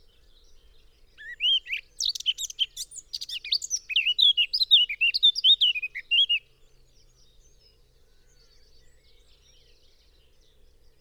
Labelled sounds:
Eurasian Blackcap (Sylvia atricapilla)
- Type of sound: song